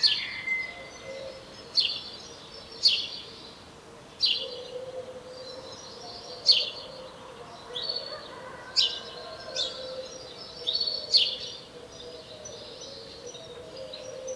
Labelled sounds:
House Sparrow (Passer domesticus)
- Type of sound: call